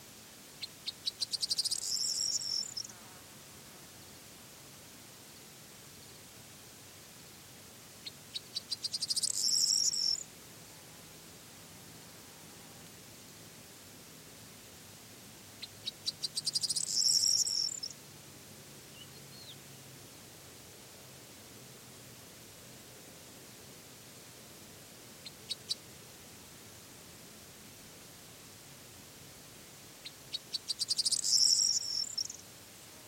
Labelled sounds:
Corn Bunting (Emberiza calandra)
- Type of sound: song
- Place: Province de Boulemane, Fès-Meknès, Morocco
- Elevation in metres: 950
- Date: 2020-05-05 19:15